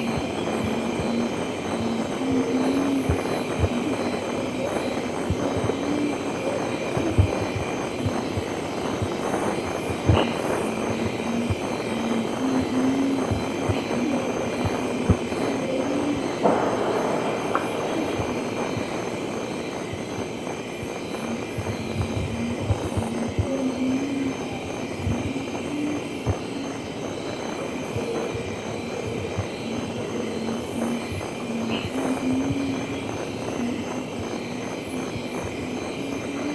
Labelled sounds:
Nocturnal Curassow (Nothocrax urumutum)
- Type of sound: song